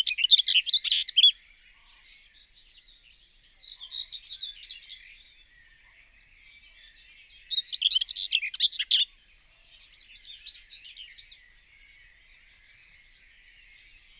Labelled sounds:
Common Whitethroat (Curruca communis)